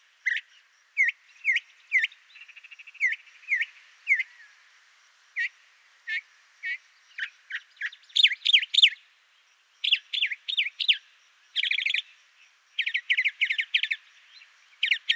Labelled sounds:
Northern Mockingbird (Mimus polyglottos)
- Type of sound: song